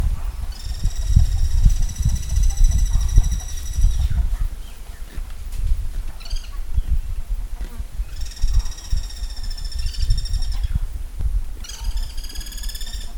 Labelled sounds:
Guira Cuckoo (Guira guira)
- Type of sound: call
- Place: Estreito, Maranhão Fazenda Monte pio, Brazil
- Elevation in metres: 240
- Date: 2023-07-08 15:03